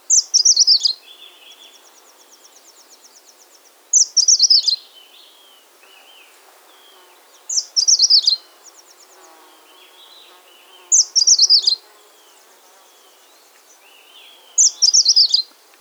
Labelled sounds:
Grey-sided Bush Warbler (Cettia brunnifrons)
- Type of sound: song